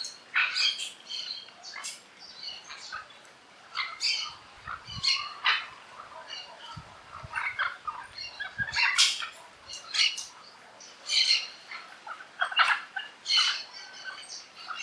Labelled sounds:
Orange-winged Amazon (Amazona amazonica)
- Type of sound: song